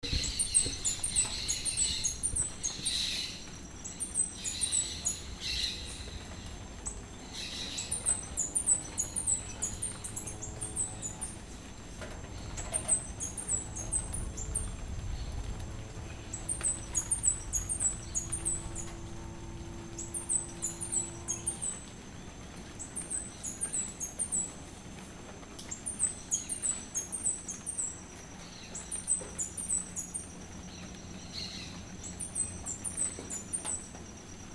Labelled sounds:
Orange-billed Sparrow (Arremon aurantiirostris)
- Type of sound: song
- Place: Parque Naccional Manuel Antonio, Costa Rica
- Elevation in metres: 80
- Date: 2016-05-06 05:00